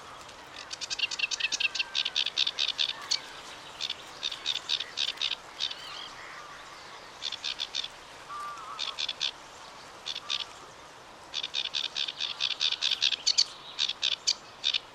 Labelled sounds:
Sedge Warbler (Acrocephalus schoenobaenus)